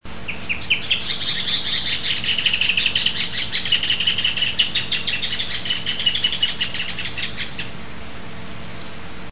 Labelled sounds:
Band-tailed Hornero (Furnarius figulus)
- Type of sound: song
- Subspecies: figulus
- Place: Serra de Baturité, Ceará, Brazil
- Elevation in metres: 850
- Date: 2006-09-14 11:20